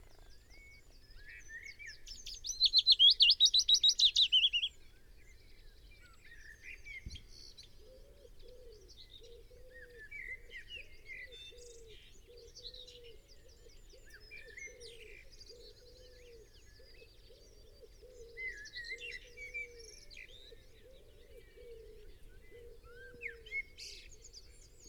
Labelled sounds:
Willow Warbler (Phylloscopus trochilus)
- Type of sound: song
- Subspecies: trochilus
- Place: Ryedale District, (near Helperthorpe), North Yorkshire, England, United Kingdom
- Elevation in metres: 80
- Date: 2019-06-01 04:41